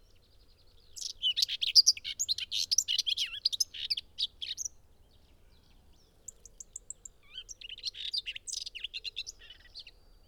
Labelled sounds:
Common Whitethroat (Curruca communis)
- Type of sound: song